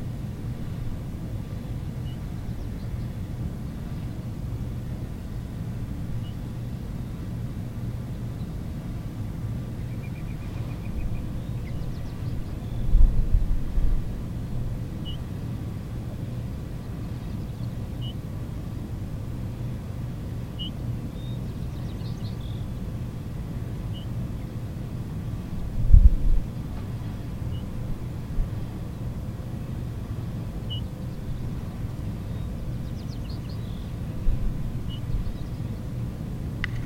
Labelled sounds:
Western Meadowlark (Sturnella neglecta)